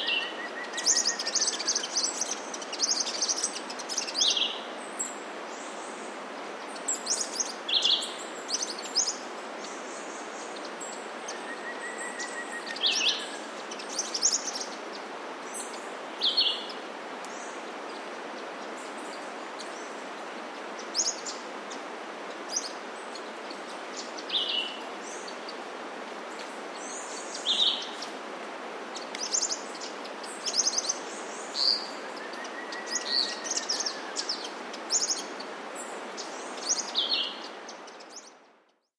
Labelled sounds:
Sao Paulo Tyrannulet (Phylloscartes paulista)
- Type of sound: call